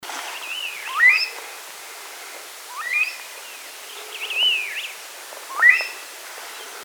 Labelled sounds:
Himalayan Monal (Lophophorus impejanus)
- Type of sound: call, song
- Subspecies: bethelae
- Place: Chele La, Haa, Bhutan
- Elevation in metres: 3800
- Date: 2019-11-18 07:11
- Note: Not entirely complete call sequence; believe the head (some 2 or 3 notes) is chopped off